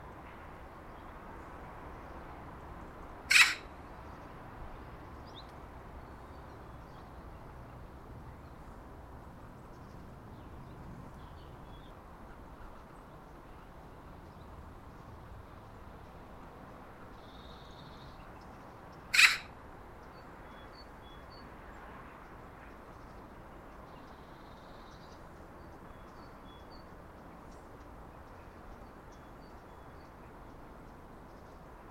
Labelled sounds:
Eurasian Magpie (Pica pica)
- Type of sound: call
- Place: Poitiers, Vienne, Nouvelle-Aquitaine, France
- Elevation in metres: 100
- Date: 2017-03-04 13:00
- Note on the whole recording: Hidden in a big thuja just after the passage of a sparrowhawk